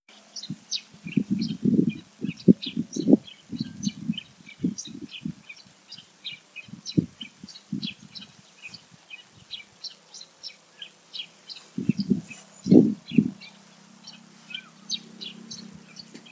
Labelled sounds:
Yellow-throated Sparrow (Gymnoris xanthocollis)
- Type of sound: song
- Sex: male
- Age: adult
- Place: Matha, Purulia, West Bengal, India
- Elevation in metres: 260
- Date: 2019-11-16 09:00